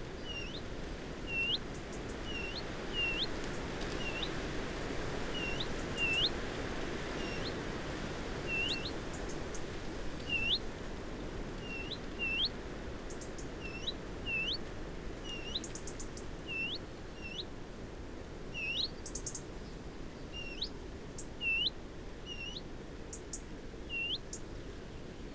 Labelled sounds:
Willow Warbler (Phylloscopus trochilus)
- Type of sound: call